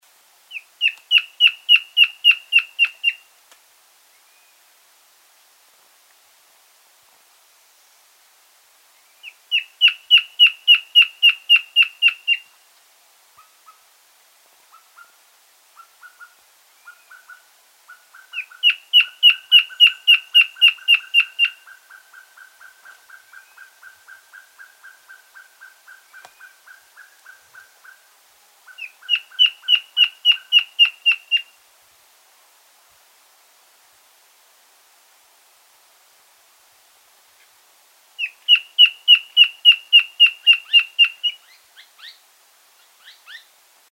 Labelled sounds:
Rufous-breasted Antpitta (Grallaricula leymebambae)
- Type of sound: song
- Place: Reserva Geobotánico Pululahua, Pichincha, Ecuador
- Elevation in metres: 1800
- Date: 2003-04-18 11:00
- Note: Possibly an undescribed taxon (extending south to N Peru), but data so far is inconclusive. At the very least this was a significant northward range extension